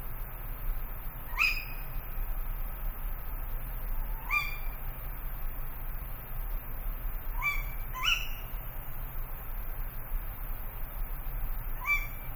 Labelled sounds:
Tawny Owl (Strix aluco)